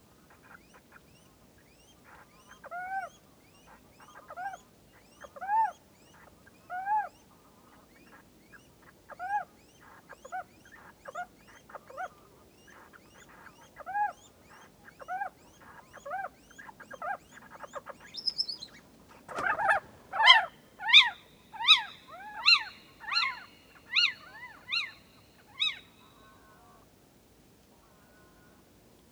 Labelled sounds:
Little Owl (Athene noctua)
- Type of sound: call